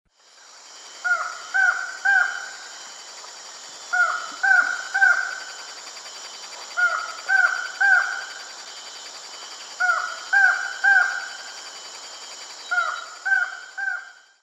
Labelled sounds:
Lined Forest Falcon (Micrastur gilvicollis)
- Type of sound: song
- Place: Sucumbíos: 'La Selva Jungle Lodge', n bank Río Napo, Ecuador
- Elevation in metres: 220